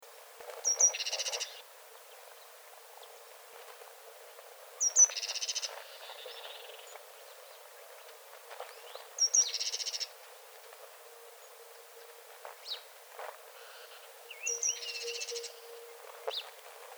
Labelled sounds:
White-naped Tit (Machlolophus nuchalis)
- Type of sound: song
- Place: 47km west of Bhuj, Kutch, Gujarat, India
- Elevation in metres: 180
- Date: 2013-01-29 08:18